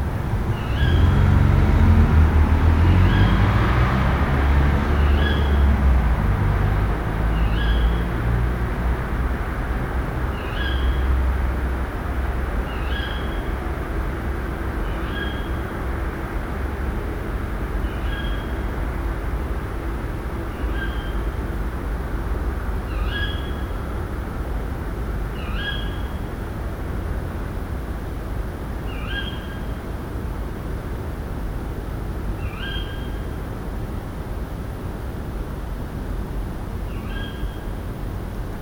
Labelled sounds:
Tawny Owl (Strix aluco)
- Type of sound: call